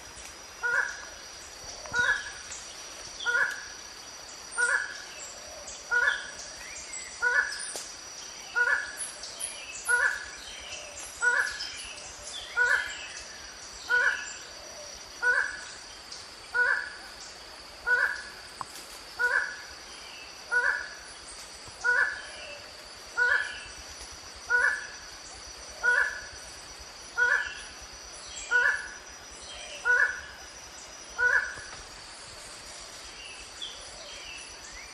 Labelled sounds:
Highland Tinamou (Nothocercus bonapartei)
- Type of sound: song